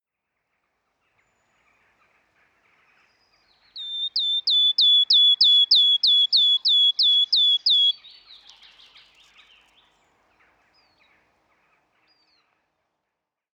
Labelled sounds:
Wood Warbler (Phylloscopus sibilatrix)
- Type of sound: call
- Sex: male
- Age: adult
- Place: Falun Municipality, Dalarnas län, Sweden
- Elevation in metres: 110
- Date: 2020-05-20 17:00
- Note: Same bird a XC611590